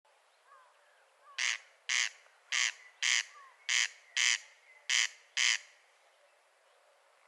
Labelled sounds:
Corn Crake (Crex crex)
- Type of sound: song
- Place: Zugang Rundweg Ewiges Meer (near Eversmeer), Niedersachsen, Germany
- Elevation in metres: 10
- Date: 2021-07-10 20:40